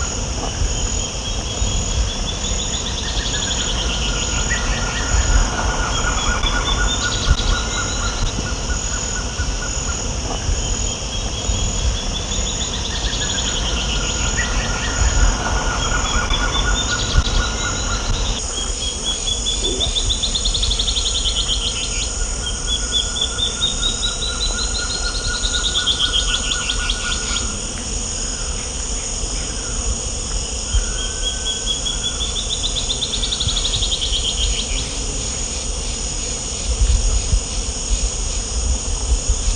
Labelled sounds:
Band-tailed Antbird (Hypocnemoides maculicauda)